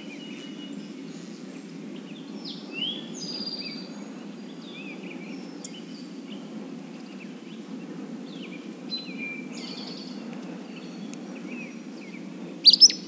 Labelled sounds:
Acadian Flycatcher (Empidonax virescens)
- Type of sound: song